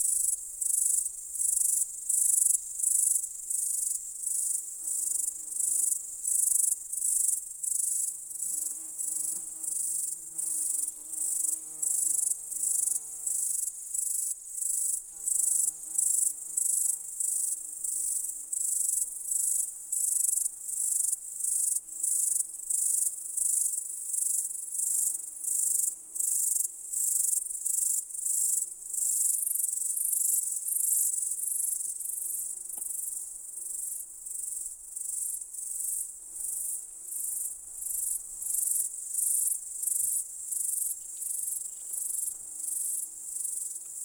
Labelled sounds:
Calabrian Green Bush-cricket (Tettigonia silana)
- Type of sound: calling song
- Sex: male
- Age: adult
- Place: (Basilicata) Lago Ampolina, Italy
- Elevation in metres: 1315
- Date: 2010-06-18 18:28